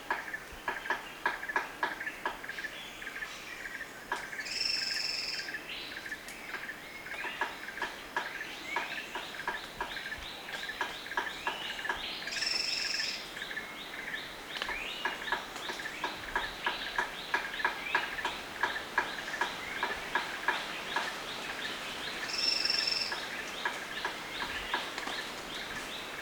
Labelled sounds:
White-browed Piculet (Sasia ochracea)